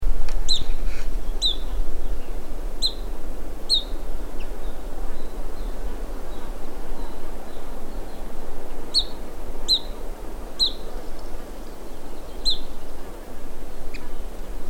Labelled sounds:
Pygmy Nuthatch (Sitta pygmaea)
- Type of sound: call
- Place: Hammond Cyn Trailhead, Manti-La Sal NF, San Juan County, Utah, United States
- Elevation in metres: 2500
- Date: 2014-06-22 11:02
- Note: Call notes from a single bird near base of a ponderosa pine. Signal amplified ~5dB